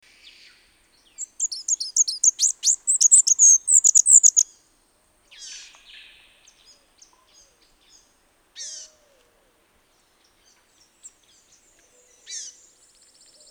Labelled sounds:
Western Spindalis (Spindalis zena)
- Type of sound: song
- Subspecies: zena
- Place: Maiden Hair Coppice, North Andros, Bahamas
- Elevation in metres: 20
- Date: 2016-05-21 17:30
- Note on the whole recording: songs and calls from the same bird as in XC331620